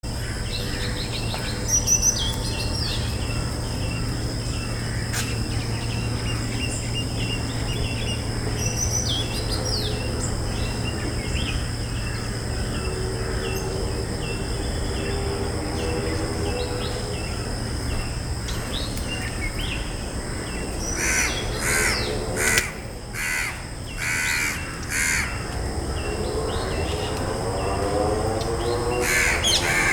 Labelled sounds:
Indian Black-lored Tit (Machlolophus aplonotus)
- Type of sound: call, song
- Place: Bardez (near Calangute), North Goa, Goa, India
- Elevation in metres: 10
- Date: 2013-11-17 06:30